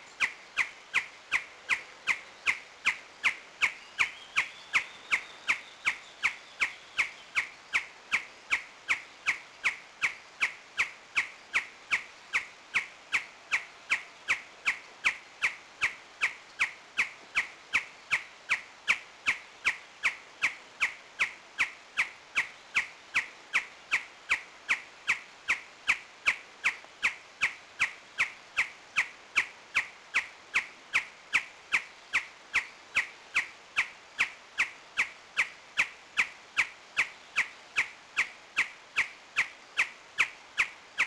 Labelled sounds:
Rufous-vented Tapaculo (Scytalopus femoralis)
- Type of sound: song